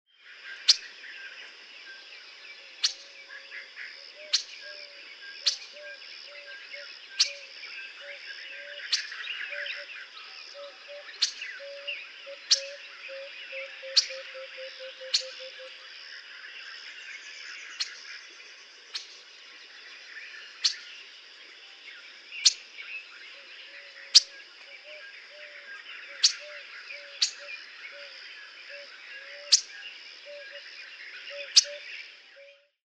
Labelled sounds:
Holub's Golden Weaver (Ploceus xanthops)
- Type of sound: call